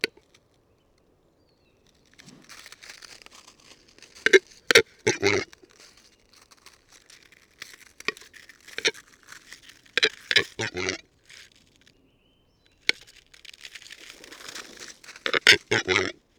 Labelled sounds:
Western Capercaillie (Tetrao urogallus)
- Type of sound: song